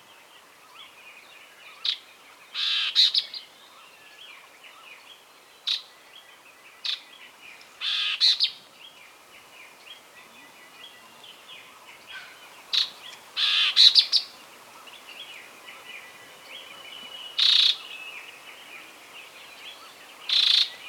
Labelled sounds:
Chestnut-capped Babbler (Timalia pileata)
- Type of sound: call